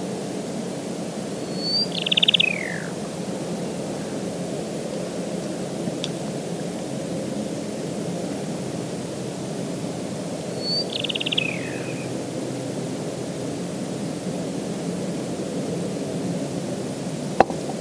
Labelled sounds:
African Rock Pipit (Anthus crenatus)
- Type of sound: song